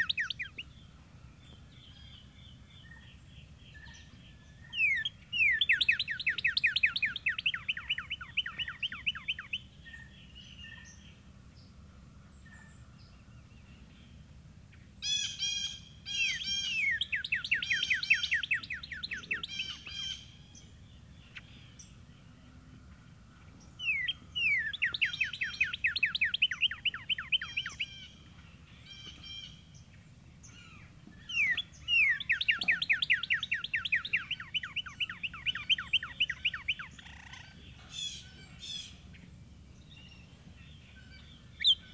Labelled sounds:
Northern Cardinal (Cardinalis cardinalis)
- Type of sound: song